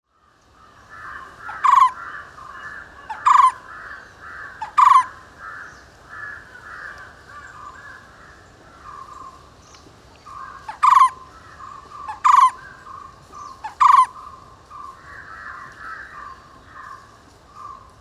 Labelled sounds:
White-cheeked Barbet (Psilopogon viridis)